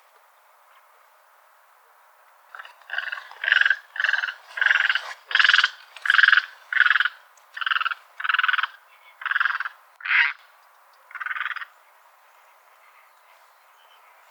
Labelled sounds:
Great Egret (Ardea alba)
- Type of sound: alarm call
- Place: Orbetello, Provincia di Grosseto, Toscana, Italy
- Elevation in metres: 0
- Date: 2013-12-14 16:30